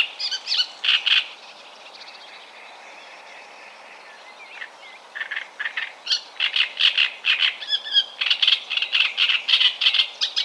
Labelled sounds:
Great Reed Warbler (Acrocephalus arundinaceus)
- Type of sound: song